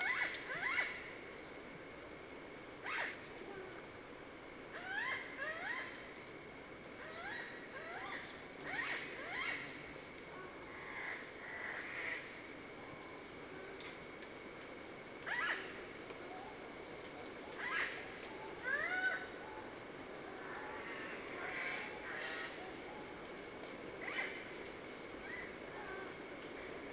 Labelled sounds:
Eclectus Parrot (Eclectus roratus)
- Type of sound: call